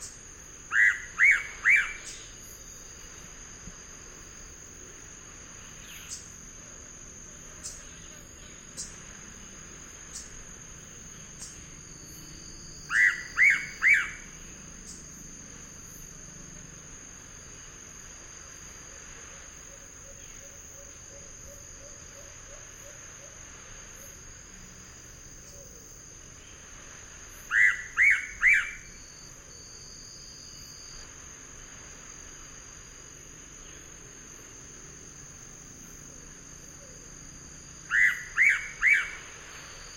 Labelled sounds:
Banda Sea Pitta (Pitta vigorsii)
- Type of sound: song
- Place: Kai Kecil, Indonesia
- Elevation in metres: 10
- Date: 2017-08-15 08:30